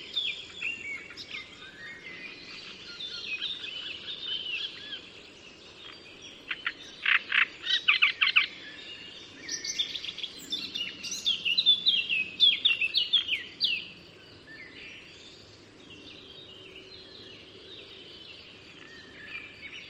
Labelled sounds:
Great Reed Warbler (Acrocephalus arundinaceus)
- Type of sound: song